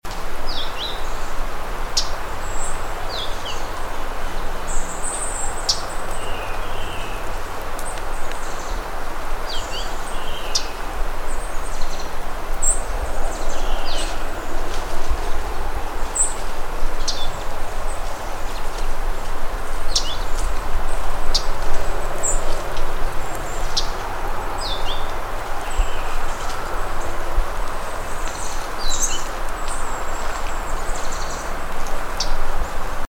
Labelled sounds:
Common Yellowthroat (Geothlypis trichas)
- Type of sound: call
- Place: Rocky Point Bird Observatory, Metchosin, Vancouver Island, BC, Canada
- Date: 2012-08-24 09:19